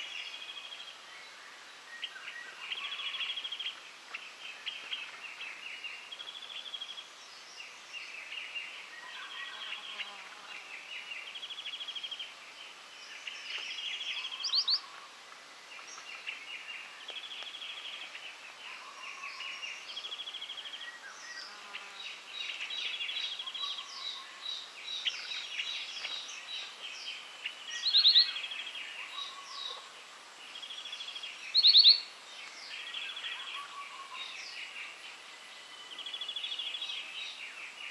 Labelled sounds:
Grey-chinned Minivet (Pericrocotus solaris)
- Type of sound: song